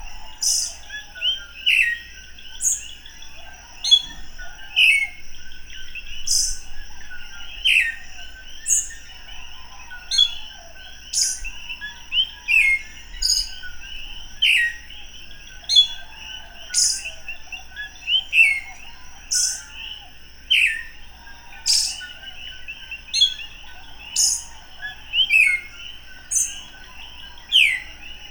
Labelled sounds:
Red-legged Thrush (Turdus plumbeus)
- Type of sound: song